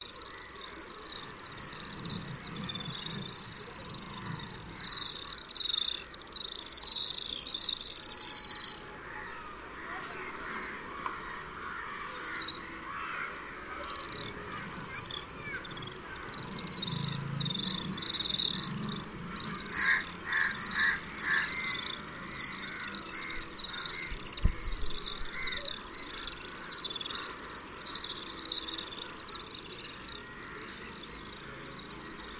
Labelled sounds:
House Swift (Apus nipalensis)
- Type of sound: flight call
- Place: Odxel, Goa, India
- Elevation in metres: 20
- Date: 2019-10-13 17:30
- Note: Swarm of Swifts moving in coordinated sweeps just before sunset